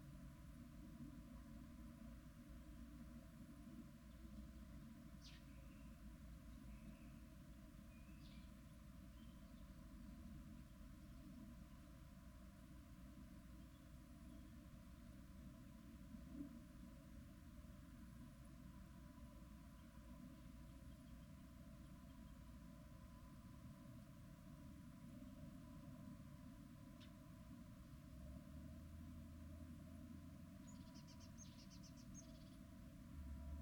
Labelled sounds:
Song Thrush (Turdus philomelos)